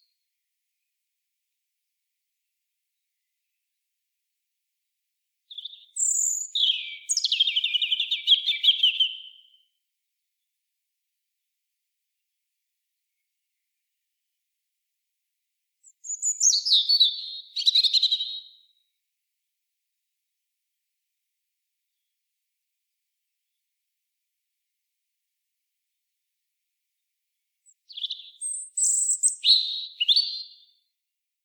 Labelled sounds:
European Robin (Erithacus rubecula)
- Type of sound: song